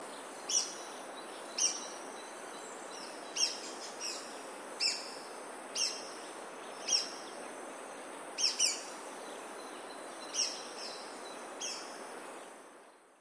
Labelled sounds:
Bristle-nosed Barbet (Gymnobucco peli)
- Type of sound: call
- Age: adult, juvenile
- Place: Mikongo, Lope, Ogooué-Ivindo, Gabon
- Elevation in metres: 420
- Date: 2022-10-28 13:30
- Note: A group of about 10 birds, both adults and juvenile, feeding on fruits